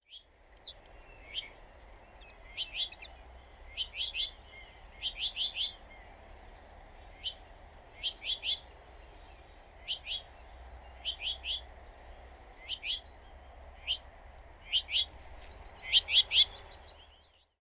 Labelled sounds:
Common Whitethroat (Curruca communis)
- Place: Ekmans, Umeå, Västerbottens län, Sweden
- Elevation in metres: 10
- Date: 2023-05-30 11:30